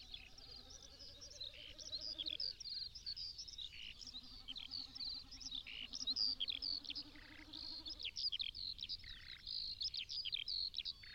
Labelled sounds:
Common Snipe (Gallinago gallinago)